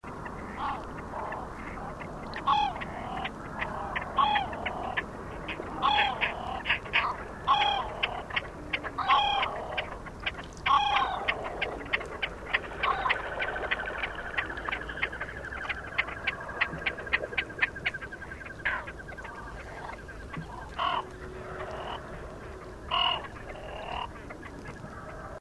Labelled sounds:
Great Crested Grebe (Podiceps cristatus)
- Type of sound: song
- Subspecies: cristatus
- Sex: female, male
- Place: Serwy Lake, Gmina Płaska, Powiat augustowski, Podlaskie, Poland
- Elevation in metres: 120
- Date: 2018-04-24 18:00
- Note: One of the males singing to the females on the middle of the open water lake in some kind of arena with the group of birds starting to formating pairs